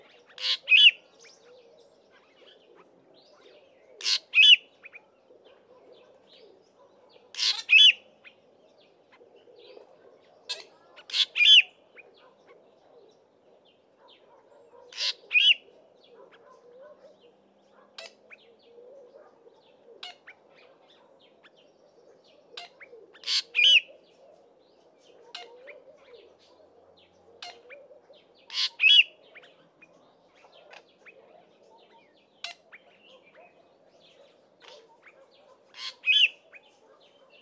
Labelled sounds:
Fork-tailed Drongo (Dicrurus adsimilis)
- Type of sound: song
- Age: adult
- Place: Makana Local Municipality (near Makhanda), Western District, Eastern Cape, South Africa
- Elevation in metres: 600
- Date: 2021-07-20 09:00
- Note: Bird seen singing its typical song from a small tree on the edge of a cliff on a warm winter's day